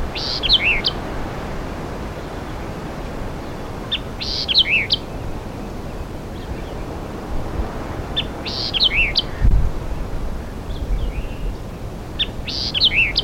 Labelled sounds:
White-eyed Vireo (Vireo griseus)
- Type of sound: song